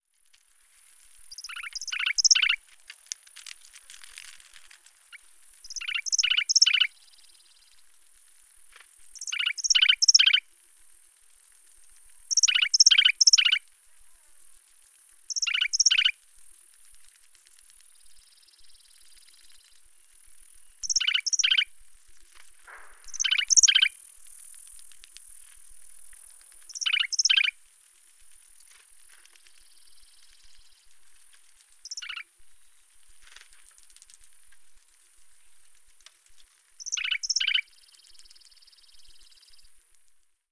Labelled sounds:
Juniper Titmouse (Baeolophus ridgwayi)
- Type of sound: song
- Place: Little Firehole Road, Flaming Gorge NRA, Wyoming, United States
- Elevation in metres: 1645
- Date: 2008-06-29 09:42
- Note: The tiny ticking noises are from small cicadas. The gunshots are from a local firing range